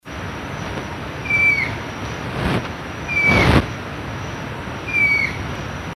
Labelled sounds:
Rufous-crowned Antpitta (Pittasoma rufopileatum)
- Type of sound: song
- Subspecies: rufopileatum
- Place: Esmeraldas: 7 km WNW Lita, Ecuador
- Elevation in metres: 900
- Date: 2000-01-04 14:00